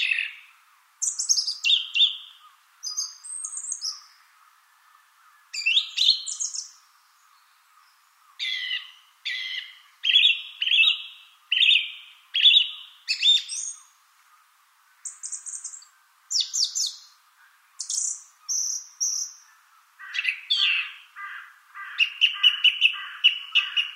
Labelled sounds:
Song Thrush (Turdus philomelos)
- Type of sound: song